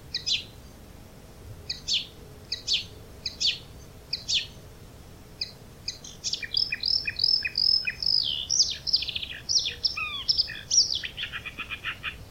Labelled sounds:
Marsh Warbler (Acrocephalus palustris)
- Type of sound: song